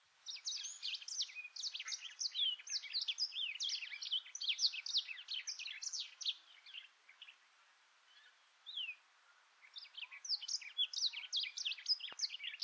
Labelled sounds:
White-rumped Seedeater (Crithagra leucopygia)
- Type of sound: song
- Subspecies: riggenbachi
- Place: Guereo, Thiès, Senegal
- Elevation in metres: 7
- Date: 2016-05-15 18:45
- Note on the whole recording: Single bird singing in a garden